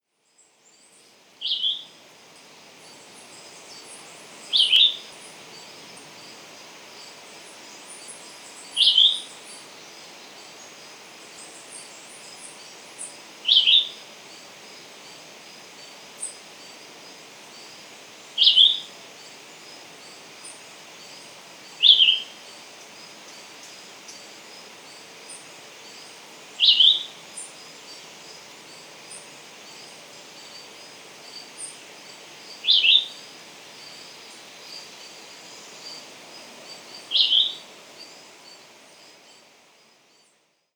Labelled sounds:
Chivi Vireo (Vireo chivi)
- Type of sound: call
- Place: Hotel Tinamú Birding Nature Reserve, Colombia
- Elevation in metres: 1200
- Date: 2022-07-09 09:45